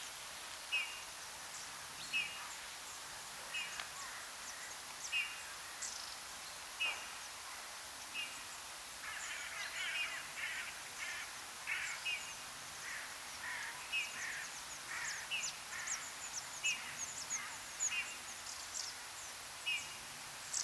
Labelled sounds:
Eurasian Bullfinch (Pyrrhula pyrrhula)
- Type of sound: call
- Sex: male
- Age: adult
- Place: Zagreb, City of Zagreb, Croatia
- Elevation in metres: 110
- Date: 2023-12-07 12:30